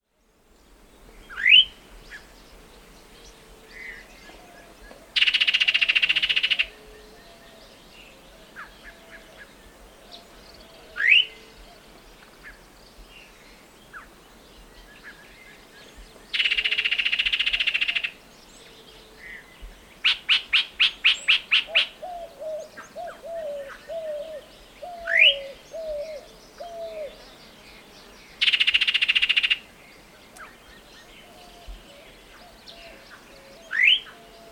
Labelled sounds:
Yellow-breasted Chat (Icteria virens)
- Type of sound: song
- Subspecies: auricollis
- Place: Upper Cajón del Carrizo, San Pedro de la Cueva, Sonora, Mexico
- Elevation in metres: 600
- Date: 2022-07-25 9:08